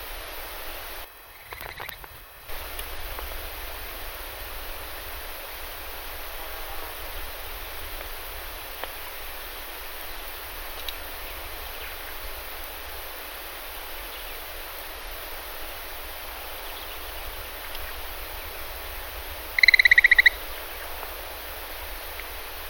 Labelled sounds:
Henderson's Ground Jay (Podoces hendersoni)
- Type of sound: call
- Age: adult
- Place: Haixi Mongol and Tibetan Autonomous Prefecture, Qinghai, China
- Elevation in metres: 3200
- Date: 2016-06-15 10:30
- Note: img